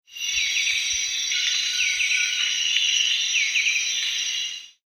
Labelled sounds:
Slender-footed Tyrannulet (Zimmerius gracilipes)
- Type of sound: song
- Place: ACTS Explornapo, Loreto, Peru
- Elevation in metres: 120
- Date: 2010-07-23 6:00